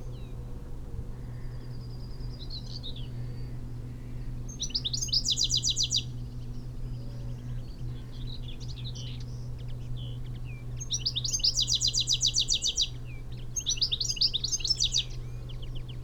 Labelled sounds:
European Goldfinch (Carduelis carduelis)